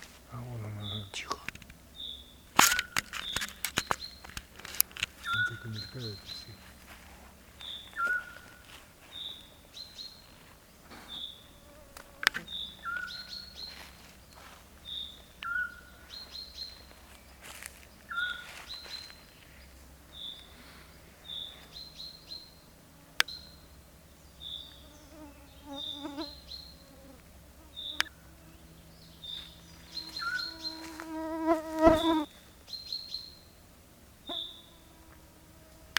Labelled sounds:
Eurasian Scops Owl (Otus scops)
- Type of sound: song